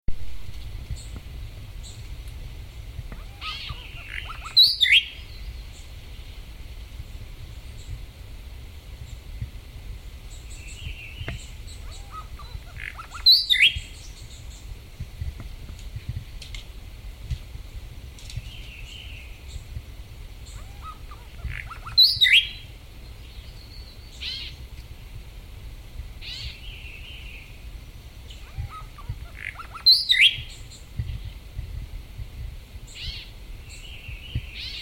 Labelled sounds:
Golden-winged Cacique (Cacicus chrysopterus)
- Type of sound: call, song
- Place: Distrito São Luis, Londrina, Parana, Brazil
- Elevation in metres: 600
- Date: 2010-07-26 14:34